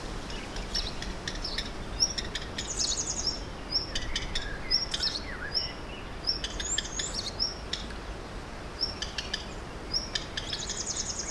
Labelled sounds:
Black Redstart (Phoenicurus ochruros)
- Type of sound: call, flight call
- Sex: male
- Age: adult
- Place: Arrondissement de Vichy (near Le Breuil), Allier, Auvergne-Rhône-Alpes, France
- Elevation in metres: 320
- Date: 2022-05-29 15:00